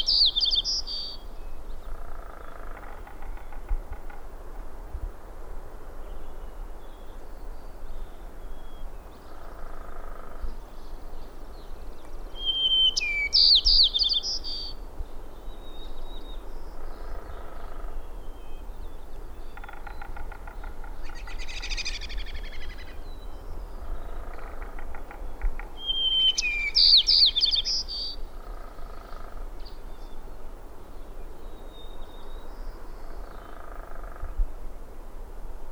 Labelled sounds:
White-crowned Sparrow (Zonotrichia leucophrys)
- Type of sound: song